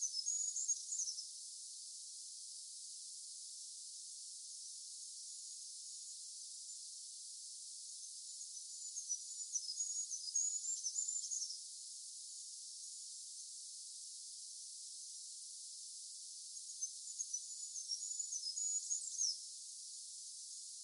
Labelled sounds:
Goldcrest (Regulus regulus)
- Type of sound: song